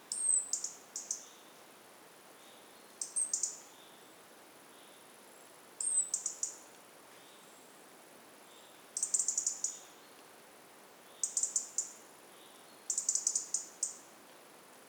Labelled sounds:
European Robin (Erithacus rubecula)
- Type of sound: alarm call